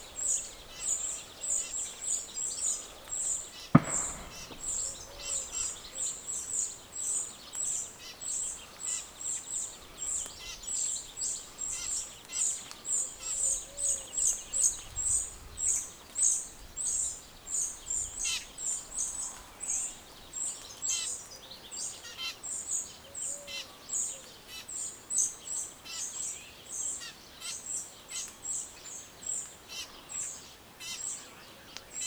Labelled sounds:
Common Cuckoo (Cuculus canorus)
- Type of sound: begging call